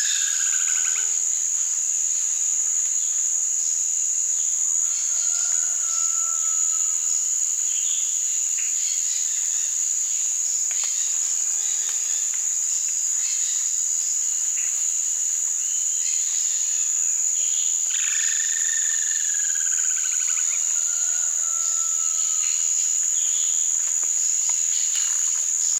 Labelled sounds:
Zimmer's Woodcreeper (Dendroplex kienerii)
- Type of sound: song